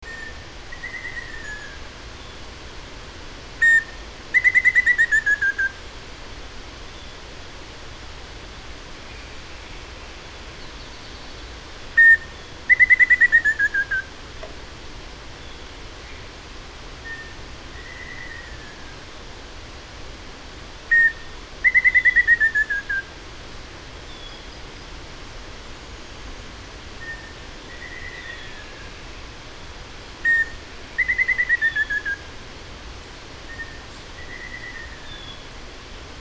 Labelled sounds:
Black-faced Antthrush (Formicarius analis)
- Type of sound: song
- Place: Barinitas, Bolivar, Barinas, Venezuela
- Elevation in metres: 1400
- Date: 2009-02-18 07:00